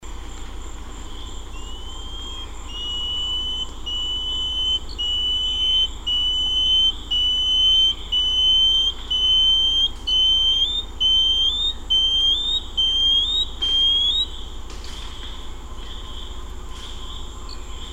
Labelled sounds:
Banded Antbird (Dichrozona cincta)
- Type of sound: Song
- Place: Floresta Nacional do Tapajós, km67, Brazil
- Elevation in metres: 170
- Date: 2000-11-26 07:23
- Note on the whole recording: Terra firme forest with very open understory. Bird singing after playback as it walked about on the ground